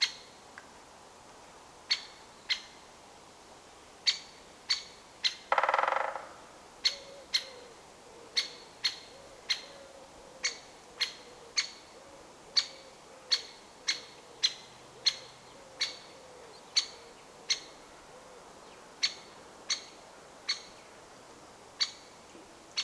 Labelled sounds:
Great Spotted Woodpecker (Dendrocopos major)